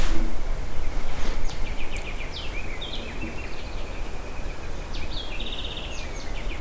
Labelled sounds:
Tyrannine Woodcreeper (Dendrocincla tyrannina)
- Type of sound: song
- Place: Reserva Guaquira, Vereda Pueblo Nuevo, Ubaque, Cundinamarca, Colombia
- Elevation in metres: 2800
- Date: 2017-09-03 06:00
- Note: Almost sure same individual as XC386089